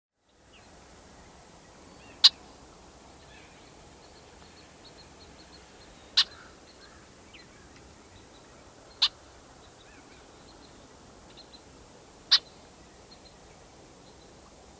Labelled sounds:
Brewer's Blackbird (Euphagus cyanocephalus)
- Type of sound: call
- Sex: female
- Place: Mount Laguna, Noble Canyon trail, San Diego County, California, United States
- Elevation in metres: 1700
- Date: 2017-02-08 08:56
- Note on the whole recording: a female called from shore of lake